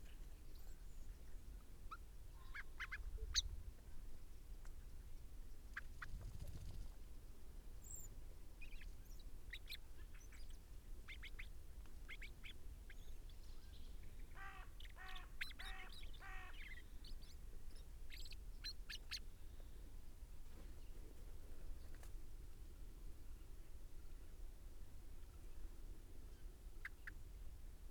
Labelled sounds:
Common Blackbird (Turdus merula)
- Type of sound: call, subsong
- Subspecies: merula
- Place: Ryedale District (near West Lutton), North Yorkshire, England, United Kingdom
- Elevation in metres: 100
- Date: 2019-12-01 07:58